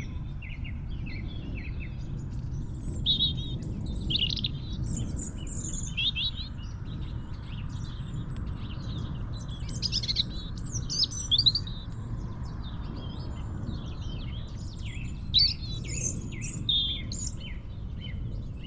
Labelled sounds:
European Robin (Erithacus rubecula)
- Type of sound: song